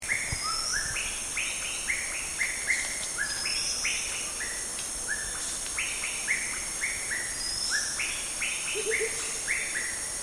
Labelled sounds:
Black-faced Coucal (Centropus melanops)
- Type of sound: song
- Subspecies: melanops
- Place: Mindanao; Zamboanga, Pasonanca Watershed Reserve, Cabonegro, Philippines
- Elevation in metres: 620
- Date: 2009-12-09
- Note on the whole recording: Previously published on AVoCet as AV10888. Certainty: 100%. ID determined by: not specifically indicated; recordist normally sees birds recorded and indicates if any question. GPS: estimate from Google Earth